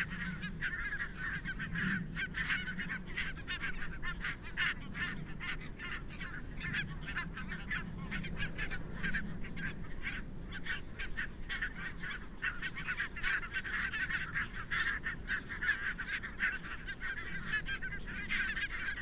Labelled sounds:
Barnacle Goose (Branta leucopsis)